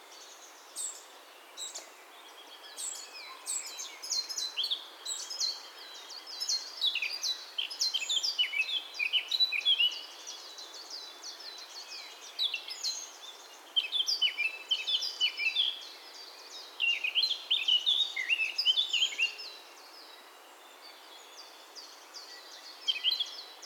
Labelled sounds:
Eurasian Blackcap (Sylvia atricapilla)
- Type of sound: song